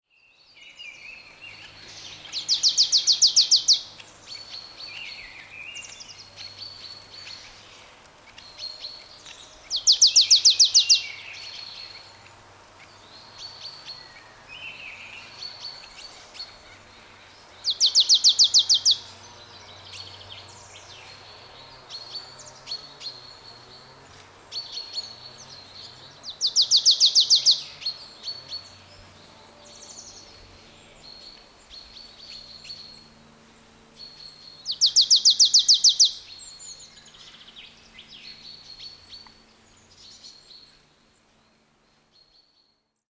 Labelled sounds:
Marsh Tit (Poecile palustris)
- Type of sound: song
- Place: Naturpark Stromberg-Heuchelberg, Baden-Württemberg, Germany
- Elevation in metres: 320
- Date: 2015-03-09
- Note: Foraging in deciduous tree. Noon, mixed forest